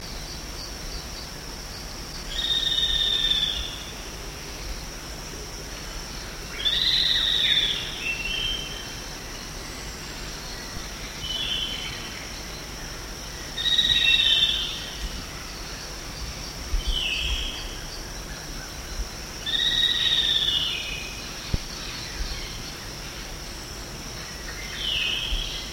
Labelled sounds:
Cinnamon-banded Kingfisher (Todiramphus australasia)
- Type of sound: song
- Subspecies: australasia
- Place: Melihara, near Los Palos, East Timor
- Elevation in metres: 430
- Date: 2005-05-14